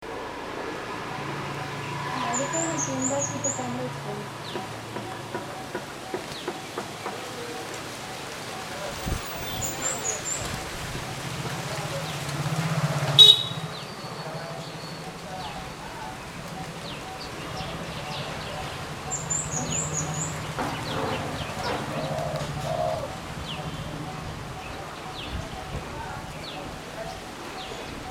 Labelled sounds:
Scarlet-backed Flowerpecker (Dicaeum cruentatum)
- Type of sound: song
- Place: Tezpur, Sonitpur, Assam, India
- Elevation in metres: 70
- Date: 2022-03-29 09:46